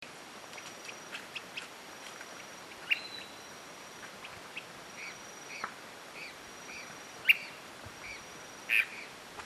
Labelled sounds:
Brown-crested Flycatcher (Myiarchus tyrannulus)
- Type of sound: call
- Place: Porto Estrela, Mato Grosso, Brazil
- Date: 2017-06-23 16:00